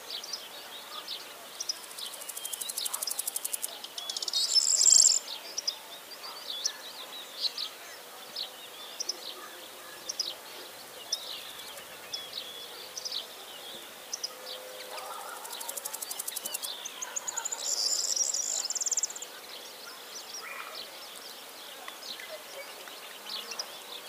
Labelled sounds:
Corn Bunting (Emberiza calandra)